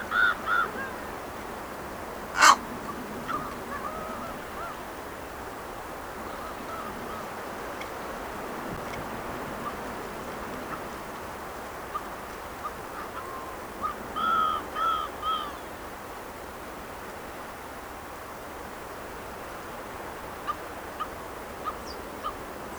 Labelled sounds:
Slender-billed Gull (Chroicocephalus genei)